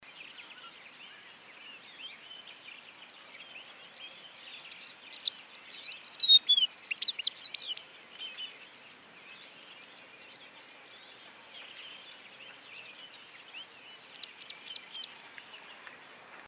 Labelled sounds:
Forest Canary (Crithagra scotops)
- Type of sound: song
- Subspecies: umbrosa
- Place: Kirstenbosch Botanical Garden, Cape Town, Western Cape, South Africa
- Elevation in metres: 130
- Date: 2019-10-17 12:05